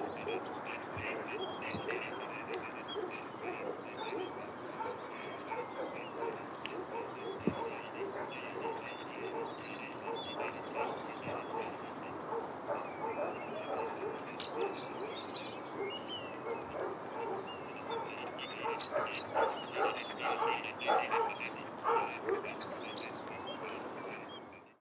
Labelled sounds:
Gadwall (Mareca strepera)
- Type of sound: flight call